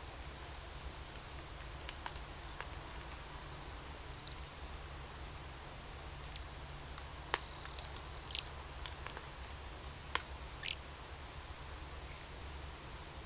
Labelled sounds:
Bohemian Waxwing (Bombycilla garrulus)
- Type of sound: song